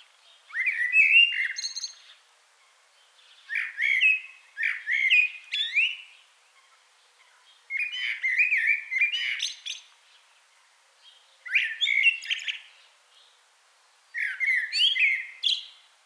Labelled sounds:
Common Blackbird (Turdus merula)
- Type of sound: song